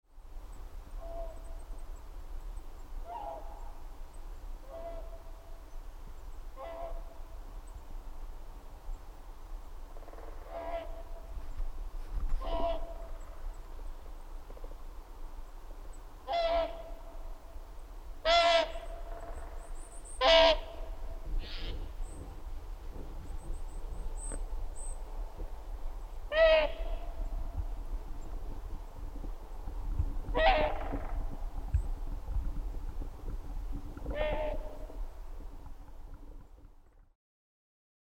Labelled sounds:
Whooper Swan (Cygnus cygnus)
- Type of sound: flight call
- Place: Mława, mławski, mazowieckie, Poland
- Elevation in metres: 180
- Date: 2018-01-20 08:30
- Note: One bird in flight; over the forest